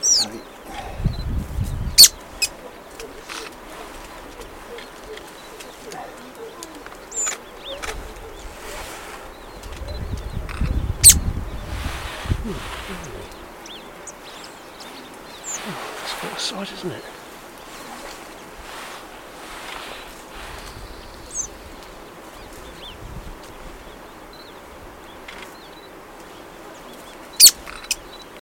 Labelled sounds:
Tristan Thrush (Turdus eremita)
- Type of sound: begging call
- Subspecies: procax
- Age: juvenile
- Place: Nightingale Island, United Kingdom
- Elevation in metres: 190
- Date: 2016-04-10 10:00